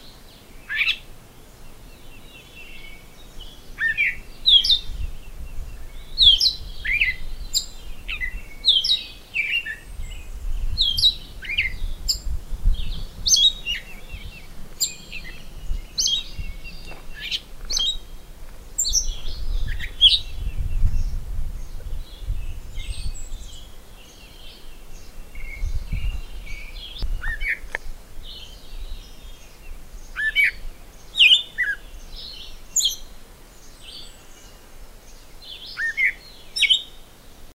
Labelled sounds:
Grey Catbird (Dumetella carolinensis)
- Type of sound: song